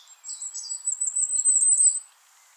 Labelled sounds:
Common Firecrest (Regulus ignicapilla)
- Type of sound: song
- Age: adult
- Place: Dresden, Sachsen, Germany
- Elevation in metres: 120
- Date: 2022-04-08 14:37